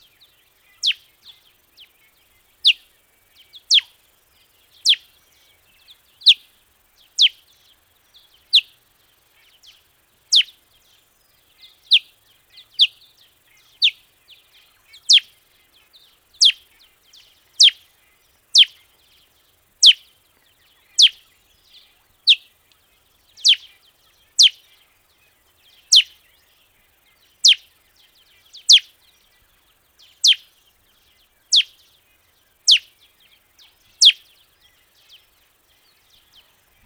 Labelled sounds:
New Holland Honeyeater (Phylidonyris novaehollandiae)
- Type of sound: song